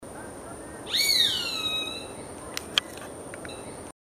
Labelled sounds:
Roadside Hawk (Rupornis magnirostris)
- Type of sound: call
- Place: Macapa, AP, Brazil
- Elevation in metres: 0
- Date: 2012-06-25 18:10
- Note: Perched individual. Responded to playback